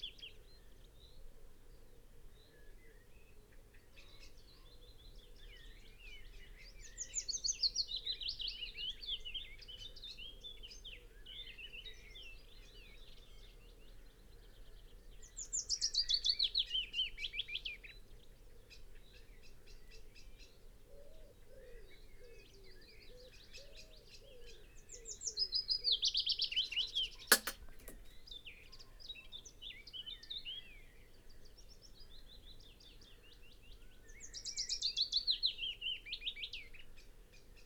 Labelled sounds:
Willow Warbler (Phylloscopus trochilus)
- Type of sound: song